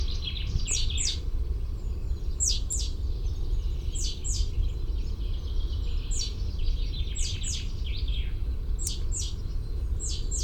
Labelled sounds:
Great Tit (Parus major)
- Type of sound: call
- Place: Ryedale District (near Helperthorpe), North Yorkshire, England, United Kingdom
- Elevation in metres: 80
- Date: 2009-02-22